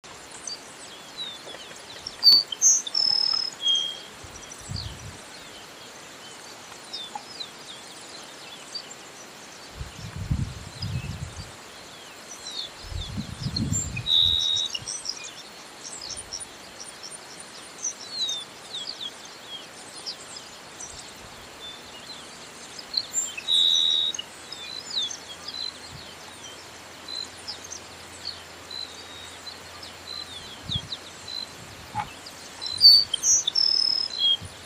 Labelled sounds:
Grassland Sparrow (Ammodramus humeralis)
- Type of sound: song
- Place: Cristalina, Goiás, Brazil
- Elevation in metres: 1200
- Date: 2018-01-24 05:24